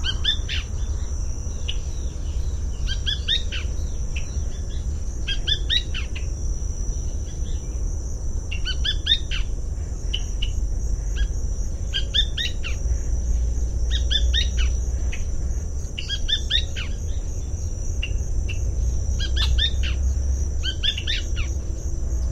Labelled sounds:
Rufous-breasted Spinetail (Synallaxis erythrothorax)
- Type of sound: song